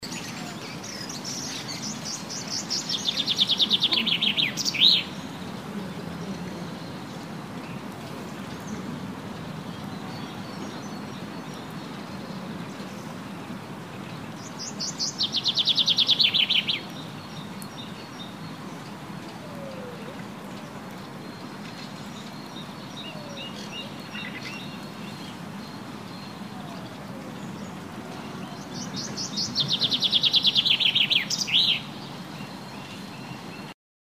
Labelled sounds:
Common Chaffinch (Fringilla coelebs)
- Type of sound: song
- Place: Moskva, Moskva, Moscow, Russian Federation
- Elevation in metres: 170
- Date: 2018-04-18 09:30